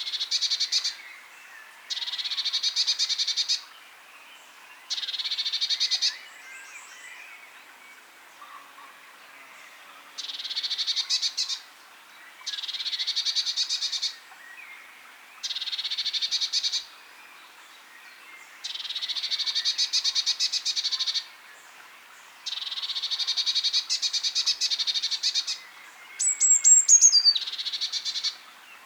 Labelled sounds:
Eurasian Blue Tit (Cyanistes caeruleus)